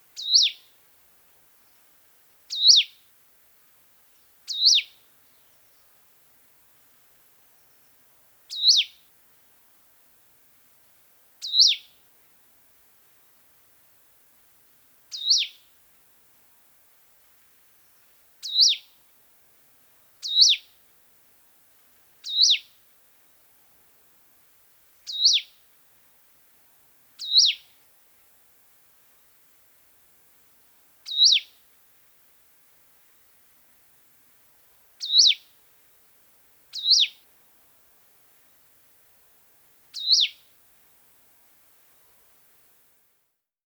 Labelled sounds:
Hutton's Vireo (Vireo huttoni)
- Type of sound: song